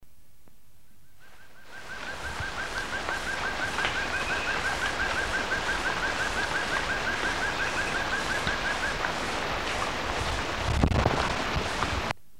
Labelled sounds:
Barred Antthrush (Chamaeza mollissima)
- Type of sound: song
- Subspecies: mollissima
- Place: Entre La Romelia y El Planchon (PNN Munchique), Charguayaco, Vereda La Romelia, Mpio El Tambo, Cauca, Colombia
- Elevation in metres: 2300
- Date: 2000-09-27